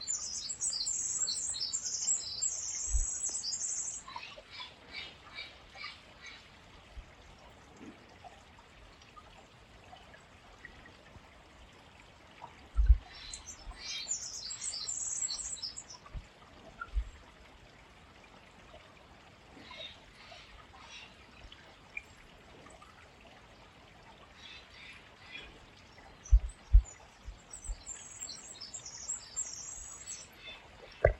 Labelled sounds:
Pacific Wren (Troglodytes pacificus)
- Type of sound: song
- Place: Glenbrook, Douglas County, Nevada, United States
- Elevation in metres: 2200
- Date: 2021-07-06 08:00